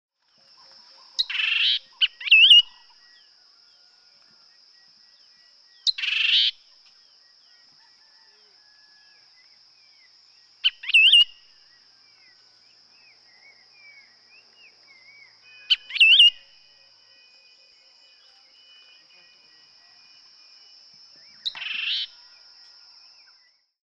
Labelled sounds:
White-winged Black Tit (Melaniparus leucomelas)
- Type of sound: call
- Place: Chiengi-Kaputa road, Luapula province, Zambia
- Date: 2016-09-20 07:00